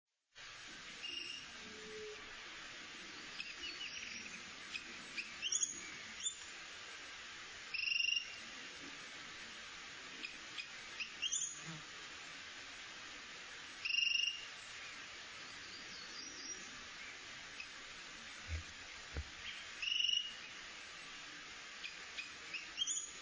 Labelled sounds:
Eared Pygmy Tyrant (Myiornis auricularis)
- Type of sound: call, song
- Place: Sendero Macuco, Parque Nacional Iguazú, Misiones, Argentina
- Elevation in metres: 160
- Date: 1998-08-10 08:00
- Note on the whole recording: Songs and calls of one flycatcher of unknown sex. Catching insects in vegetation. Calls of a Great Kiskadee at the end